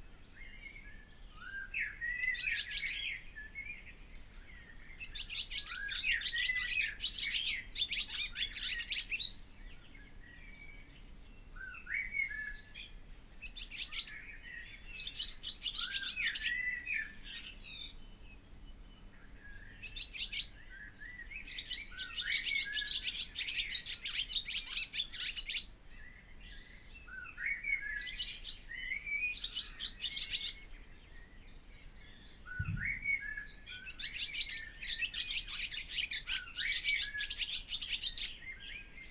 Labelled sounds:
Barn Swallow (Hirundo rustica)
- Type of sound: song